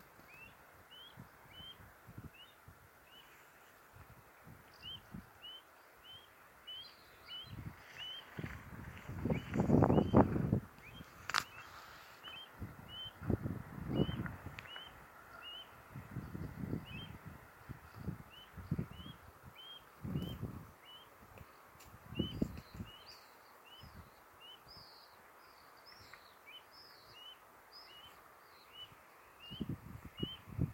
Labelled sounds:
Western Osprey (Pandion haliaetus)
- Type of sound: call
- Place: Calvi, Haute-Corse, Corse, France
- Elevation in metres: 140
- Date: 2019-05-30 15:30